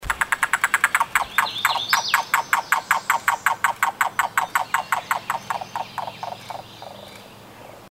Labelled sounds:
Yellow-billed Cuckoo (Coccyzus americanus)
- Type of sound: Call?
- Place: United States Cross Mountain, Norris, Tenessee, United States
- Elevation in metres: 700
- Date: 2012-04-29